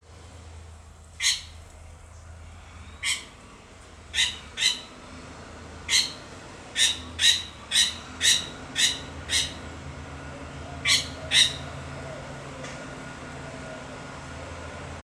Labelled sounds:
Spot-breasted Oriole (Icterus pectoralis)
- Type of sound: call
- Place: Santa Ana, Santa Ana., El Salvador
- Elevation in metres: 750
- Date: 2014-12-19 10:30